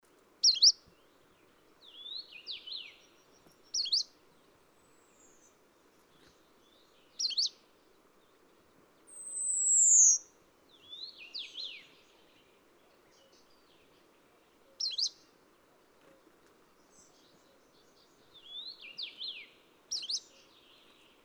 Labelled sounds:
Hume's Leaf Warbler (Phylloscopus humei)
- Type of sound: alternative song,song
- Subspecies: humei
- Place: Ider Gol, Mongolia
- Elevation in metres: 2230
- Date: 2013-05-25 06:40